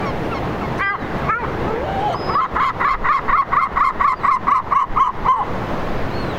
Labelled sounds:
Yellow-legged Gull (Larus michahellis)
- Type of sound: begging call, call
- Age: nestling
- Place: O Morrazo (near Ons), Pontevedra, Galicia, Spain
- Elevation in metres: 10
- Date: 2021-06-19 12:00
- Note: Adult with chick